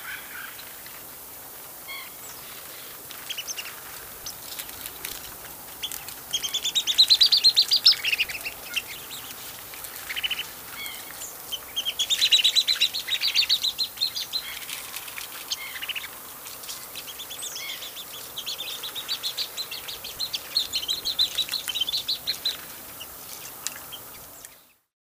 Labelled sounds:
Pygmy Nuthatch (Sitta pygmaea)
- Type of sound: call